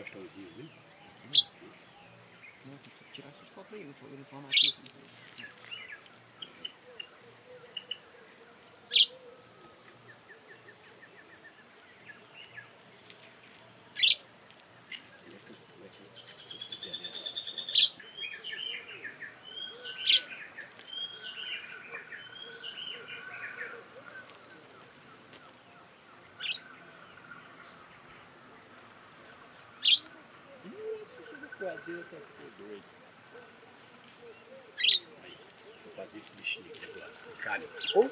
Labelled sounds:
Orange-fronted Yellow Finch (Sicalis columbiana)
- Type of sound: song